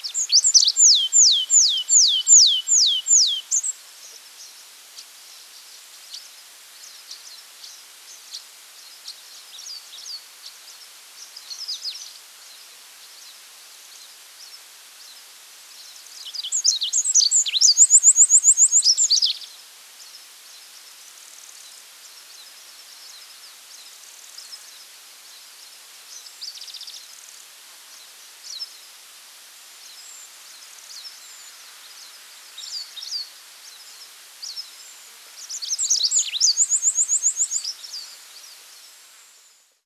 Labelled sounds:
Olive-backed Pipit (Anthus hodgsoni)
- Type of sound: song